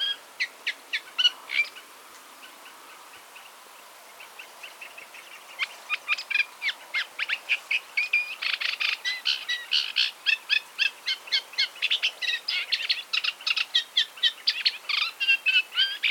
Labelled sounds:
Eurasian Reed Warbler (Acrocephalus scirpaceus)
- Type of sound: song